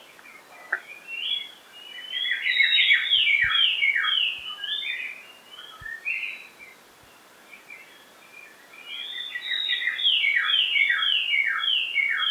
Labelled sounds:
White-browed Robin-Chat (Cossypha heuglini)
- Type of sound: call